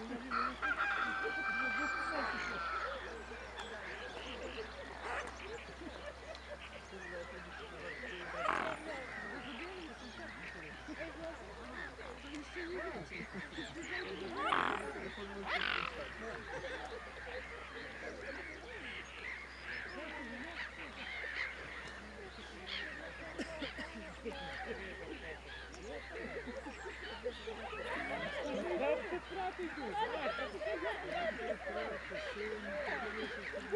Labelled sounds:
Mute Swan (Cygnus olor)
- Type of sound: call